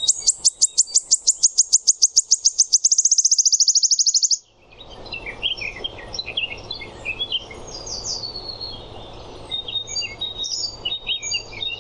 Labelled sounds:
Wood Warbler (Phylloscopus sibilatrix)
- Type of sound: song